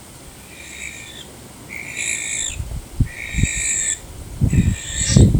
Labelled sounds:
Western Barn Owl (Tyto alba)
- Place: O Morrazo (near O Pazo), Pontevedra, Galicia, Spain
- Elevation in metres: 20
- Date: 2022-10-06 03:30